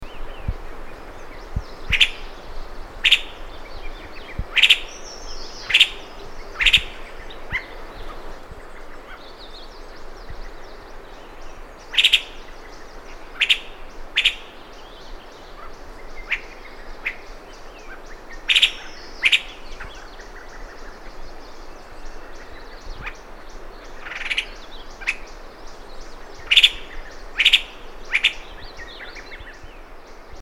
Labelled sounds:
Barred Laughingthrush (Ianthocincla lunulata)
- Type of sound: call
- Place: Tang Jia He Nature Reserve, Sichuan c2100m, China
- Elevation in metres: 2400
- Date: 2012-06-17 10:15
- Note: A pair with at least one fledged young, caling from bushes within dense extensive bamboo understorey